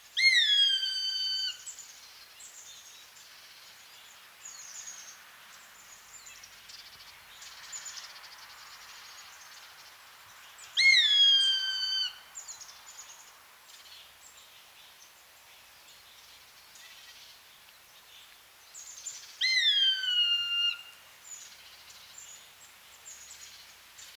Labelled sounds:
Grey Hawk (Buteo plagiatus)
- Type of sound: call